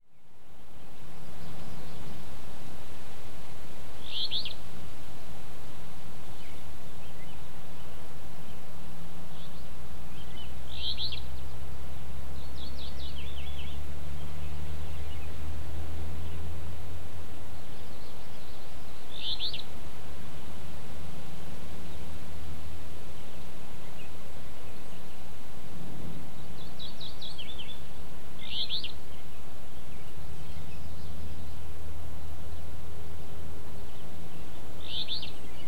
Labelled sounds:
Alder Flycatcher (Empidonax alnorum)
- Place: Five Houses Road, Corner Marsh, Canada
- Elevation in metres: 40
- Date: 2020-06-19 05:33